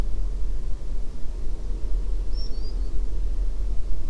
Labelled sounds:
Common Sandpiper (Actitis hypoleucos)
- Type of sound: nocturnal flight call
- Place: Tacumshin Lake (East End), County Wexford, Ireland
- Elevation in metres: 0
- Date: 2022-07-02 01:30